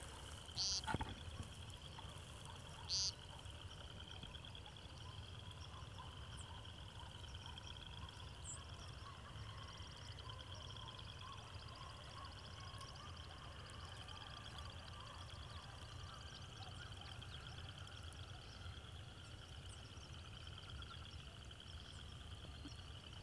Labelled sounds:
American Woodcock (Scolopax minor)
- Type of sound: call
- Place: 4 (near Benton), Bossier Parish, Louisiana, United States
- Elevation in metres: 70
- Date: 2015-02-08 18:28
- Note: Fol XC217781 Closer, back at first LCSP recording site. At least three birds (one quite distant). Dog incites small group of coyotes, which also begin barking. Killdeer begin to move in toward area to roost